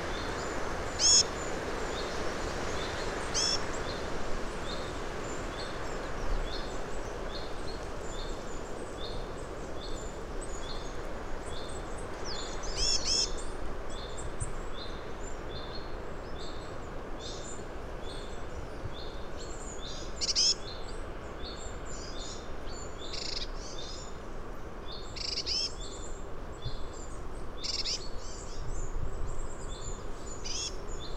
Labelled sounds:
Coal Tit (Periparus ater)
- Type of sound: call